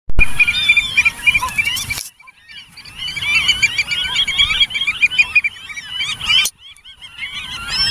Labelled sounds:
American Oystercatcher (Haematopus palliatus)
- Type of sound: flight call
- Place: Desembocadura del Rio Maipo, Quinta region, Chile
- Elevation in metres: 0
- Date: 2007-04-19 18:30